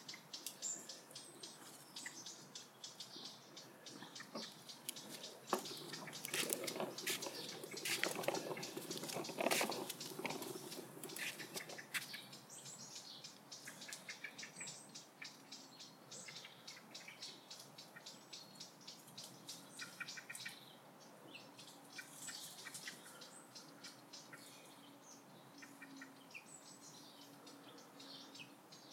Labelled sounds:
Eurasian Blackcap (Sylvia atricapilla)
- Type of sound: call